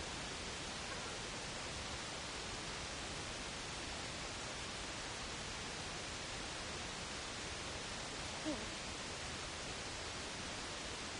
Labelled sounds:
Spruce Grouse (Canachites canadensis)